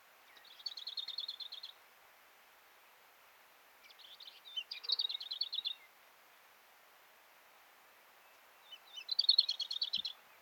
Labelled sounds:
Lesser Whitethroat (Curruca curruca)
- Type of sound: song
- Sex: male
- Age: adult
- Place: Arrondissement de Grenoble (near Oris-en-Rattier), Isère, Auvergne-Rhône-Alpes, France
- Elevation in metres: 1000
- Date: 2022-05-07 10:00